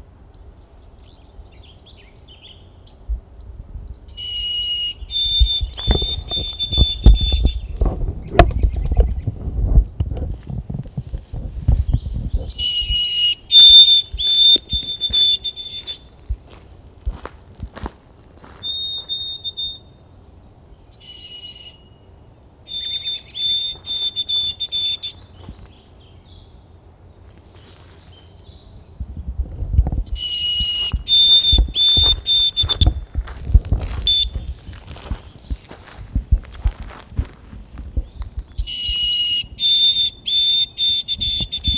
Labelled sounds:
White-throated Sparrow (Zonotrichia albicollis)
- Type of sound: song